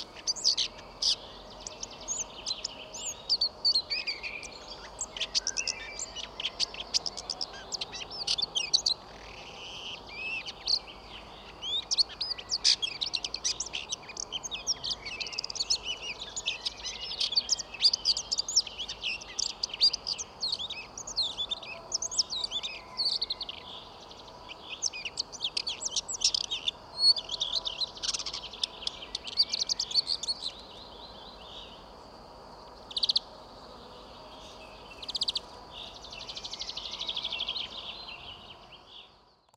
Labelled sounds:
Red-backed Shrike (Lanius collurio)